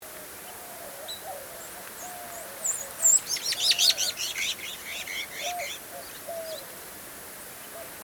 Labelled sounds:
Abert's Towhee (Melozone aberti)
- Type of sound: call, duet
- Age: adult
- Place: Ehrenberg, La Paz County, Arizona, United States
- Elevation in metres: 80
- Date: 2020-04-25 07:30
- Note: About 15m away in tamarisk